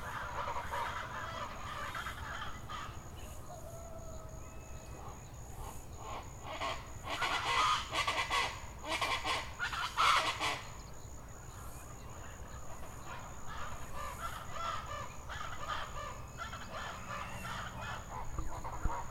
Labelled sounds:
Rufous-vented Chachalaca (Ortalis ruficauda)
- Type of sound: song